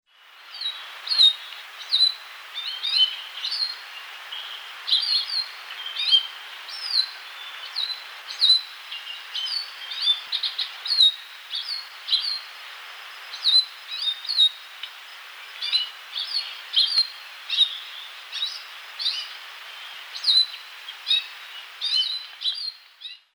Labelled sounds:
Olivaceous Siskin (Spinus olivaceus)
- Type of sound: song
- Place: Napo: 'Cabañas San Isidro', 1-2 km SW Cosanga, Ecuador
- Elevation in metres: 2050